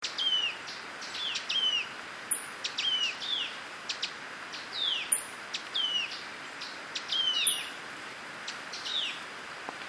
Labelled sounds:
Black-throated Antbird (Myrmophylax atrothorax)
- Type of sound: call
- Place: Porto Estrela, Mato Grosso, Brazil
- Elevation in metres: 350
- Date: 2017-03-09 07:30